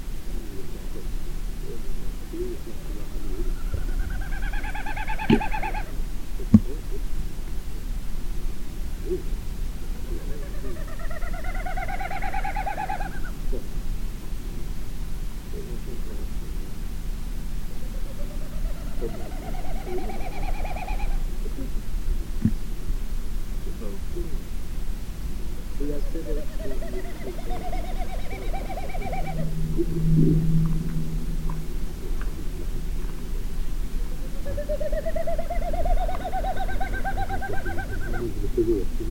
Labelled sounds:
Wilson's Snipe (Gallinago delicata)
- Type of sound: song